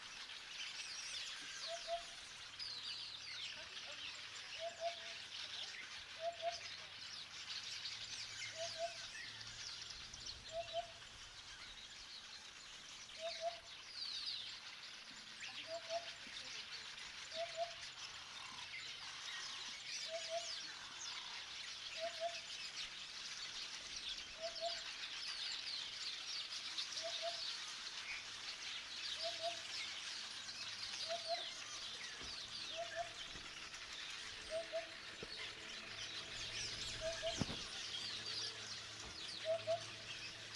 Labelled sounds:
African Hoopoe (Upupa africana)
- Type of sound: call
- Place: Ol Popong, near Naivasha, Nakuru County, Kenya
- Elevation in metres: 2000
- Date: 2018-02-25 12:00
- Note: Four individual birds. This recording a different individual compared to the previous recording